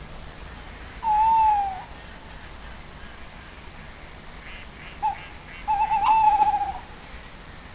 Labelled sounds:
Tawny Owl (Strix aluco)
- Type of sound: song
- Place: Ringsted, Ringsted Municipality, Region Zealand, Denmark
- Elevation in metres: 30
- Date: 2020-09-21 19:58
- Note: Garden tree